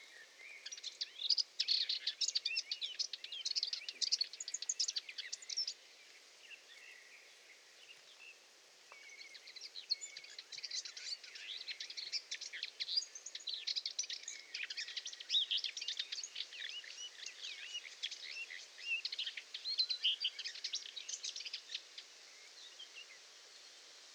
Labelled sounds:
Eastern Subalpine Warbler (Curruca cantillans)
- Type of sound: call, song
- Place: Ria-Sirach, Pyrénées-Orientales, Occitanie, France
- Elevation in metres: 500
- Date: 2021-05-13 08:00